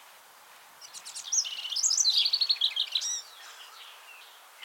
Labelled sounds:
House Wren (Troglodytes aedon)
- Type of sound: song
- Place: Lafayette, Boulder County, Colorado, United States
- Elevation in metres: 1600
- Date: 2019-04-25 10:17
- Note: A House Wren singing atop a flowering tree, west side of Greenlee Preserve